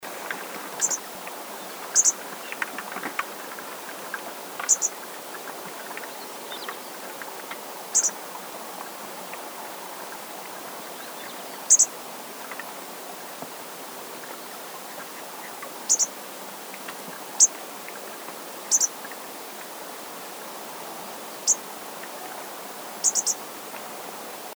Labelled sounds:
White-browed Tit-warbler (Leptopoecile sophiae)
- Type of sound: call
- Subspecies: obscurus
- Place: SW of Hong Yuan, Sichuan, China
- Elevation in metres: 3500
- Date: 2014-06-08 11:39
- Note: Stunted high-altitude vegetation. Natural calls whilst feeding. Same bird(s) as on XC183047. A pair present